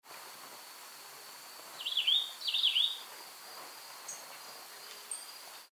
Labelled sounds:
Rufous-naped Greenlet (Pachysylvia semibrunnea)
- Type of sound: song
- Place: RNA Arrierito Antioqueño, Anorí, Antioquia, Colombia
- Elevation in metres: 1500
- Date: 2017-01-22 08:01